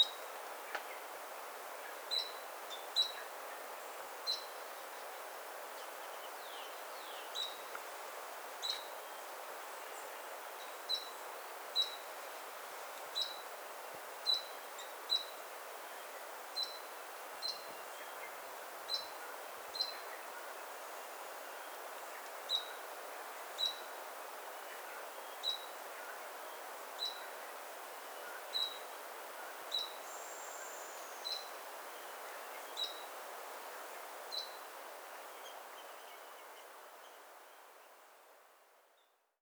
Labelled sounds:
Orange-banded Flycatcher (Nephelomyias lintoni)
- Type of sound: call